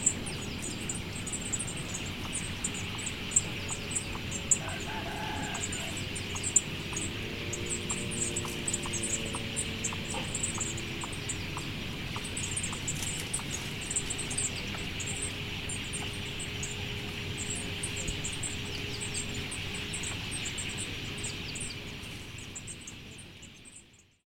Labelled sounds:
Black-faced Bunting (Emberiza spodocephala)
- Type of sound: call